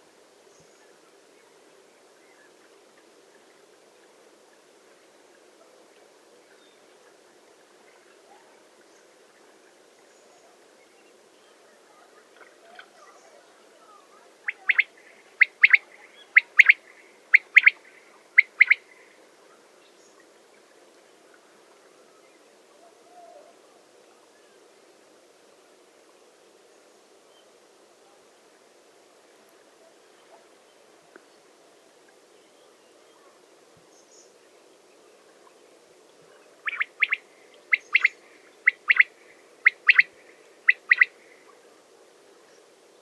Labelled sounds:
Common Quail (Coturnix coturnix)
- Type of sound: song